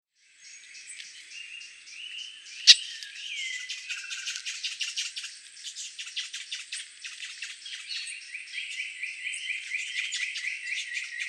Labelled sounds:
Scarlet-rumped Tanager (Ramphocelus passerinii)
- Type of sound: call
- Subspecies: passerinii
- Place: La Selva biological station, Heredia, Costa Rica
- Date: 2010-03-13 17:00
- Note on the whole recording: (Background: Cocoa Woodcreeper, Bright-rumped Attila, Black-throated Wren)